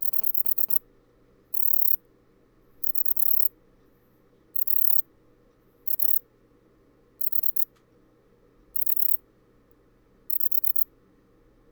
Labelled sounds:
Bicolorana bicolor
- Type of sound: calling song